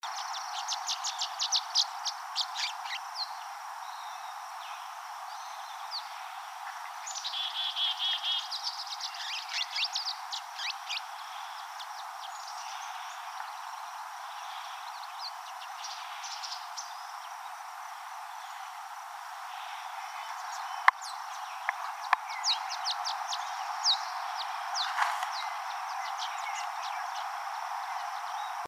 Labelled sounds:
Violet-green Swallow (Tachycineta thalassina)
- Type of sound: flight call
- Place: Sundance, Crook, Wyoming, United States
- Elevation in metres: 1800
- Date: 2013-05-26 08:30